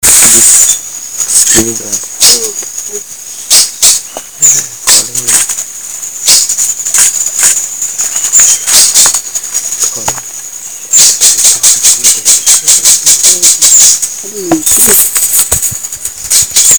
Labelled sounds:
Little Spiderhunter (Arachnothera longirostra)
- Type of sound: call
- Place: Cotarli Sanguem, South Goa, Goa, India
- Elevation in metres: 50
- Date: 2015-09-22 08:00